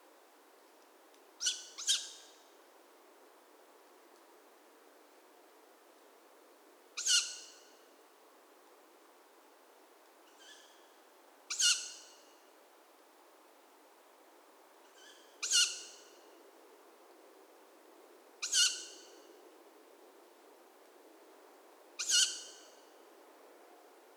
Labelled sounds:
Tawny Owl (Strix aluco)
- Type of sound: begging call